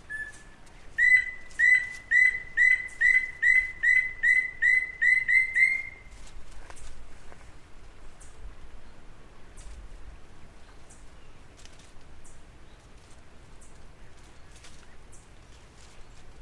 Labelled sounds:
Chestnut-naped Antpitta (Grallaria nuchalis)
- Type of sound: song